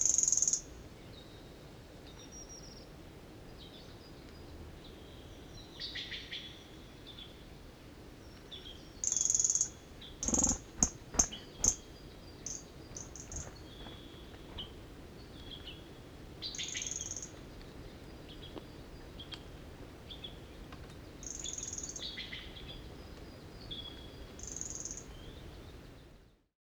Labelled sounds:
Blue-fronted Redstart (Phoenicurus frontalis)
- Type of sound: call